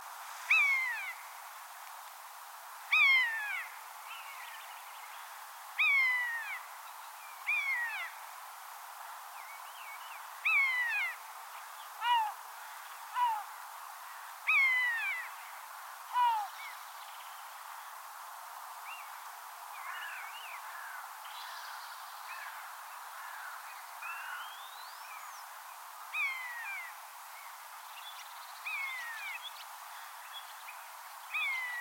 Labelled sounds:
Common Buzzard (Buteo buteo)
- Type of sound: flight call
- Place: Gampelen, Erlach District, Canton of Bern, Switzerland
- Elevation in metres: 460
- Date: 2016-02-11 11:30